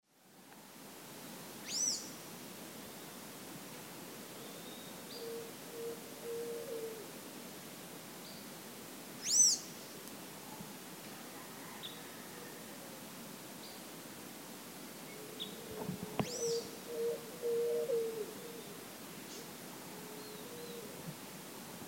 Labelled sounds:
Blue-grey Tanager (Thraupis episcopus)
- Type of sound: call
- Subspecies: quaesita
- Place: Reserva Natural La Ceiba (Zapotillo - Loja) Cabeza de Toro, Ecuador
- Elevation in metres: 460
- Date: 2014-09-04 08:30